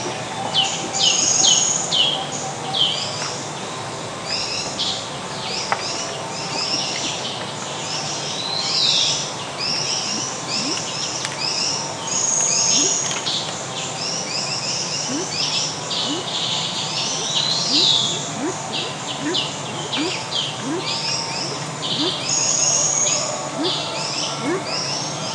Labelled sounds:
Salvadori's Pheasant (Lophura inornata)
- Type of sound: call